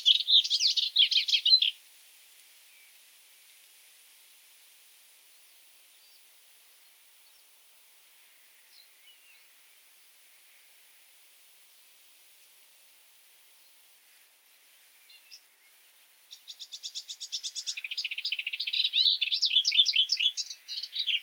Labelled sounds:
Melodious Warbler (Hippolais polyglotta)
- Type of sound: song